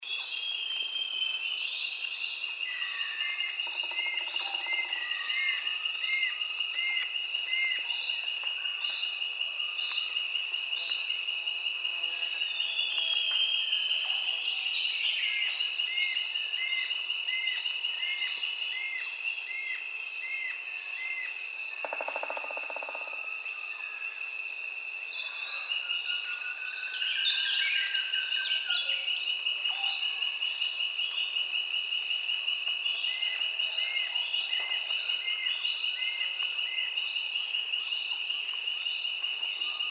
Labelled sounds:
Sclater's Antwren (Myrmotherula sclateri)
- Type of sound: song
- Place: Portillo, S of Iberia, Madre de Dios, Peru
- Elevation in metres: 300
- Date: 2011-11-17 05:50